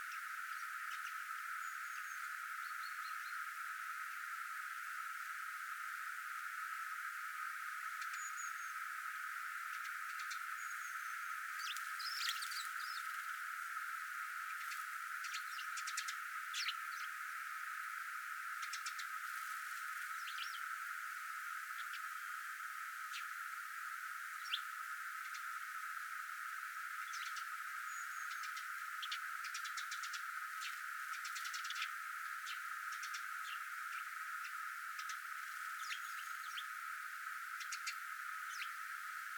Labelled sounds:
Eurasian Tree Sparrow (Passer montanus)